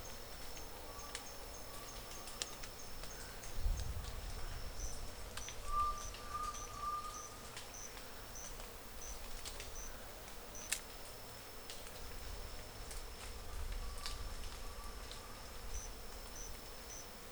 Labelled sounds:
Undulated Tinamou (Crypturellus undulatus)
- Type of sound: song